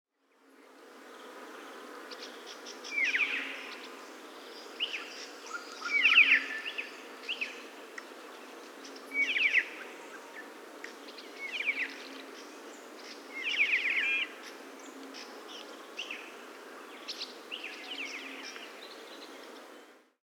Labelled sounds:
Black-faced Cuckooshrike (Coracina novaehollandiae)
- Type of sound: call
- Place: Lune River, Huon Valley Council, Tasmania, Australia
- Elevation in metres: 50
- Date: 2020-11-18 17:30